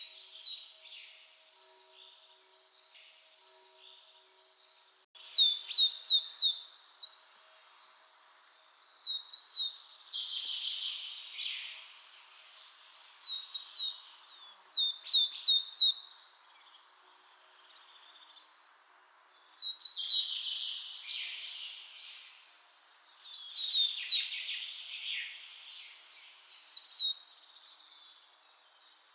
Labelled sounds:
Willow Tit (Poecile montanus)
- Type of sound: song